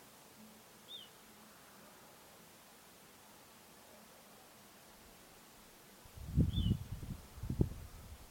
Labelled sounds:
Little Ringed Plover (Charadrius dubius)
- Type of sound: flight call, nocturnal flight call
- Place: Bidasoaldea (near Hondarribia), Gipuzkoa, Euskadi, Spain
- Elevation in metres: 10
- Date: 2021-04-17 23:30